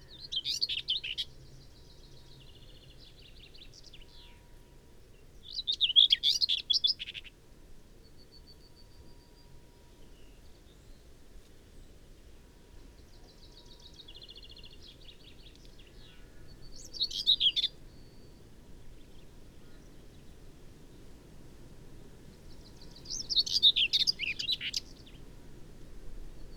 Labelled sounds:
Common Whitethroat (Curruca communis)
- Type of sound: song